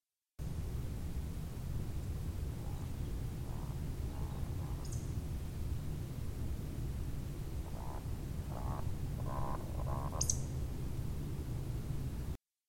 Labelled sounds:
Eurasian Woodcock (Scolopax rusticola)
- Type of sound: song
- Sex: male
- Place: Tübingen (near Rottenburg am Neckar), Tübingen, Baden-Württemberg, Germany
- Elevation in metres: 500
- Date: 2015-06-03 22:00